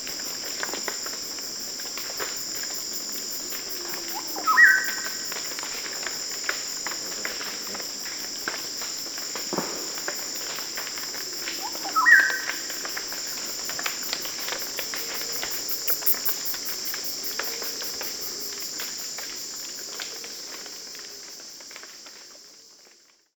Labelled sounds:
Dusky-brown Oriole (Oriolus phaeochromus)
- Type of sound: song